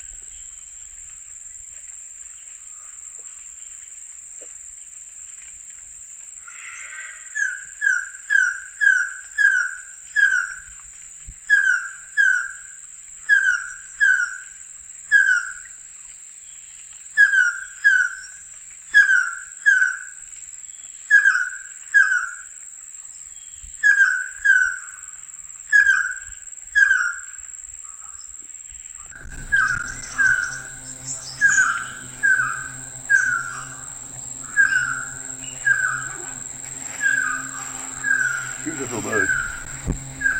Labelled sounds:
Ruddy Kingfisher (Halcyon coromanda)